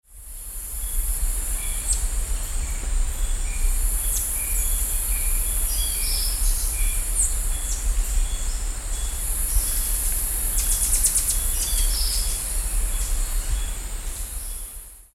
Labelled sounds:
Emerald Tanager (Tangara florida)
- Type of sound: flight call
- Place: Esmeraldas: Playa de Oro, village and vicinity, Río Santiago, Ecuador
- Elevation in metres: 240
- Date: 1997-09-20